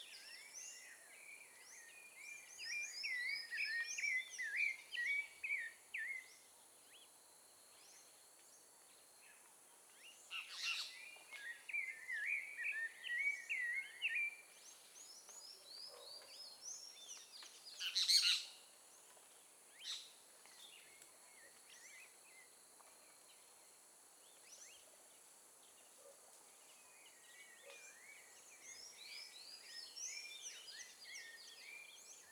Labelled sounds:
Pale-breasted Thrush (Turdus leucomelas)
- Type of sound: song
- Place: Cairu, Bahia, Brazil
- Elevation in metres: 10
- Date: 2017-12-28 06:30